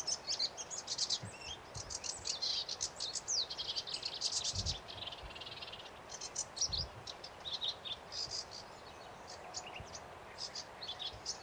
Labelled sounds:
Sedge Warbler (Acrocephalus schoenobaenus)
- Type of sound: song